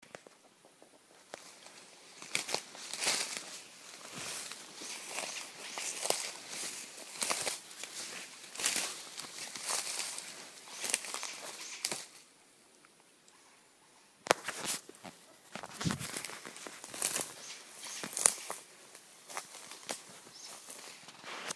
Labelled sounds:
Great Grey Owl (Strix nebulosa)
- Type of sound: begging call
- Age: juvenile
- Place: Närke, Sweden
- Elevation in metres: 77
- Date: 2013-07-20 20:00
- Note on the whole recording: Begging calls of two juveniles